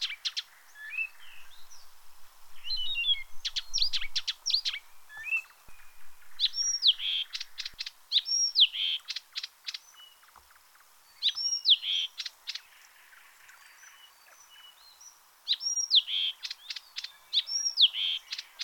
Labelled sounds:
Blyth's Reed Warbler (Acrocephalus dumetorum)